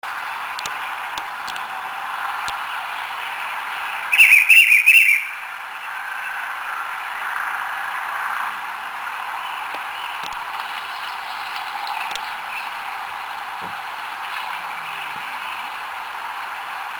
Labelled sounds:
Rufous-browed Peppershrike (Cyclarhis gujanensis)
- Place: APA Macaé de Cima - Nova Friburgo, Brazil
- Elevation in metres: 1000
- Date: 2009-11-15